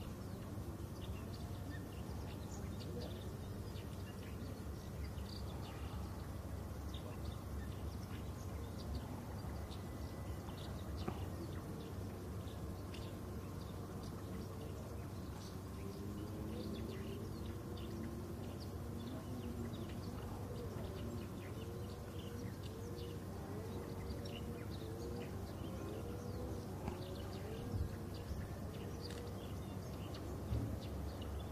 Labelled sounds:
Alpine Accentor (Prunella collaris)